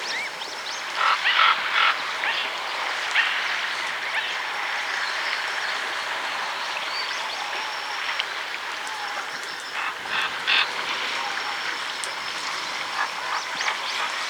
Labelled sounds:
Little Crake (Zapornia parva)
- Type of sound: alarm call, call
- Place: Rogliano, Haute-Corse, Corse, France
- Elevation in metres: 0
- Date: 2019-04-06 07:00